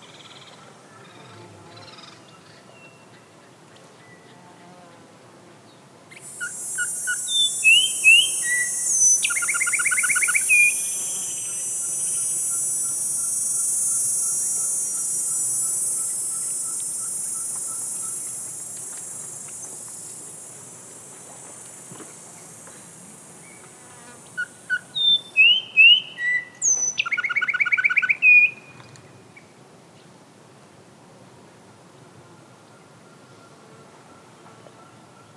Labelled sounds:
Banded Wren (Thryophilus pleurostictus)
- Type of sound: song